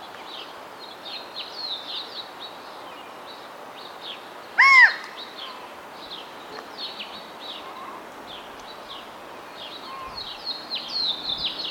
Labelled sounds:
California Quail (Callipepla californica)
- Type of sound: call